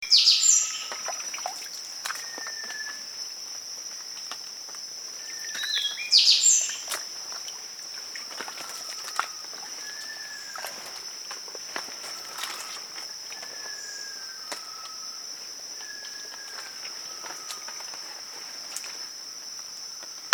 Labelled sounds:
Long-legged Thicketbird (Cincloramphus rufus)
- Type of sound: song
- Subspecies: rufus
- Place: Wainimala, Nadroga-Navosa, Western Division, Fiji
- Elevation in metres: 850
- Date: 2016-07-23 09:00